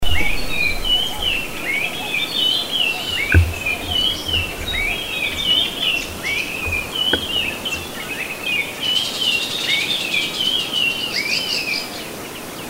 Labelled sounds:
Oriole Warbler (Hypergerus atriceps)
- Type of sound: song
- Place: Mole National Park, Ghana
- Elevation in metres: 200
- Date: 2010-03-07
- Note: One of many vocalizations from this species we heard while there